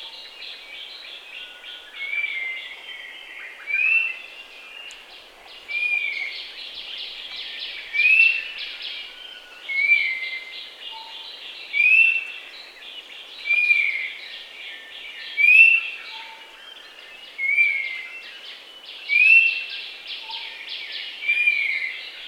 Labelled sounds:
White-chested Alethe (Chamaetylas fuelleborni)
- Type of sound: song